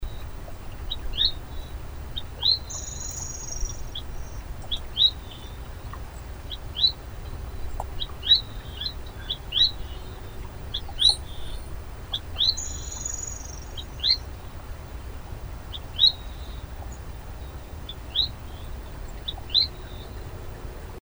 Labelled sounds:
Azara's Spinetail (Synallaxis azarae)
- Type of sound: call
- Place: Florencia, Caquetá, Colombia
- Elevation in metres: 1400
- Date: 2020-06-13 11:30
- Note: rastrojo